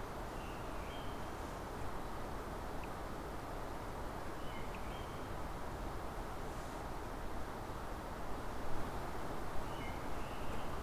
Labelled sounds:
Blakiston's Fish Owl (Bubo blakistoni)
- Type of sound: song